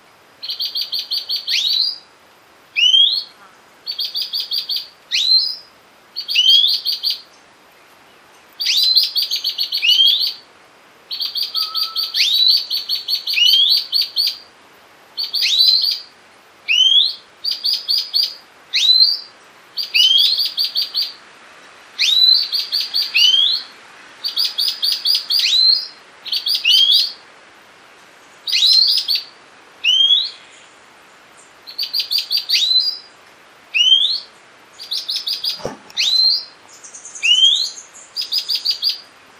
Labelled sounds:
Ochre-cheeked Spinetail (Synallaxis scutata)
- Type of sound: call, song
- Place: Goiânia, Goiás, Fazenda Lageado, Brazil
- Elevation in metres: 900
- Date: 2021-07-01 11:04